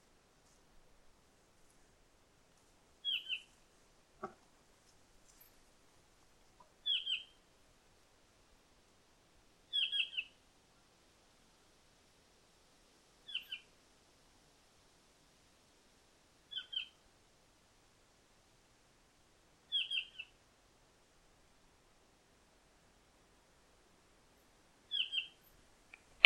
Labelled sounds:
Eurasian Golden Oriole (Oriolus oriolus)
- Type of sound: call